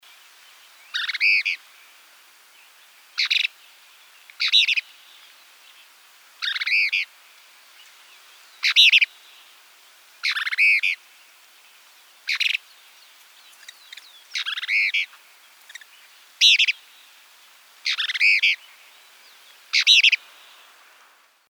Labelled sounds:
Plain-crested Elaenia (Elaenia cristata)
- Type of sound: Dawn song
- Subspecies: cristata
- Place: Parque Nacional da Serra do Cipó, Minas Gerais State, Brazil
- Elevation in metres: 1000
- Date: 2002-10-29 05:04
- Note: Rocky cerrado